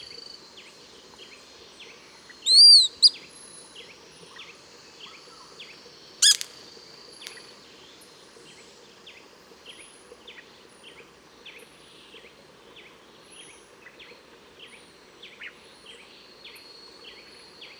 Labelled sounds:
Rufous-thighed Kite (Harpagus diodon)
- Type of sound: call
- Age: adult
- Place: Rio do Júlio, Joinville, Santa Catarina, Brazil
- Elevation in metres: 800
- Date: 2022-12-28 09:30
- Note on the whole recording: mobbing by Streaked Flycatcher. The flycatcher was perched in a close branch and then flying close to the head of the Rufous-thighed Kite